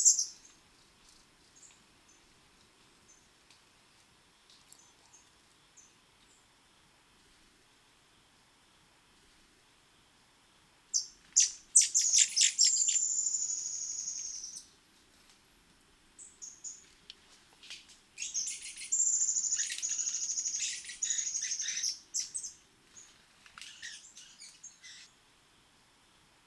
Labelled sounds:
Roraiman Flycatcher (Myiophobus roraimae)